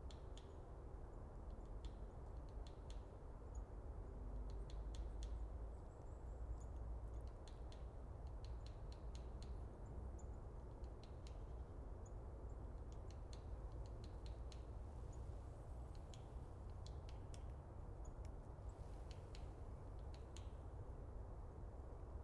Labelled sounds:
Eurasian Nuthatch (Sitta europaea)
- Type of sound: hews hazelnut